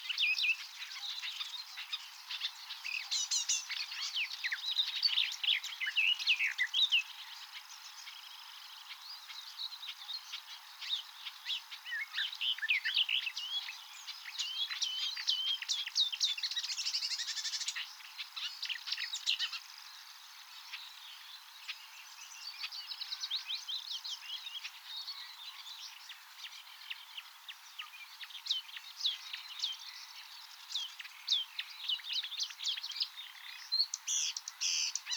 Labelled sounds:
Marsh Warbler (Acrocephalus palustris)
- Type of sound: song